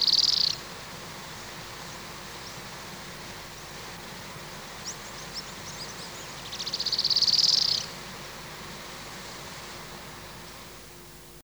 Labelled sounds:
Streak-backed Canastero (Asthenes wyatti)
- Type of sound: song